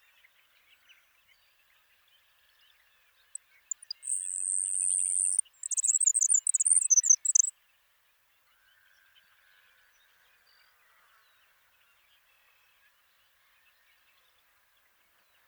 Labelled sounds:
Grasshopper Sparrow (Ammodramus savannarum)
- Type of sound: song